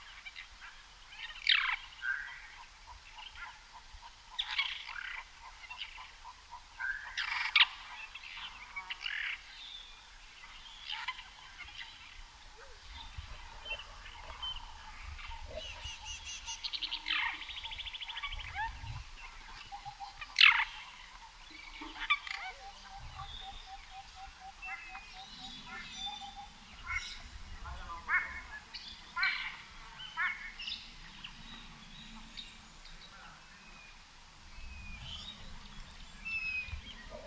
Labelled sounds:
White-browed Sparrow-Weaver (Plocepasser mahali)
- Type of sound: Call